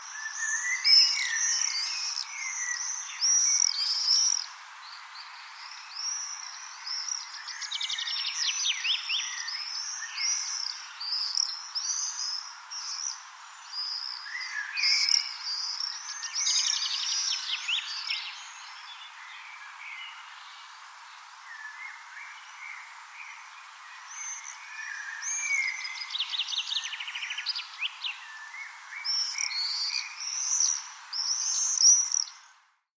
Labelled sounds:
Common Swift (Apus apus)
- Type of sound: flight call
- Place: Bern, Bern, Bern, Switzerland
- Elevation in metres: 550
- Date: 2017-07-03 21:30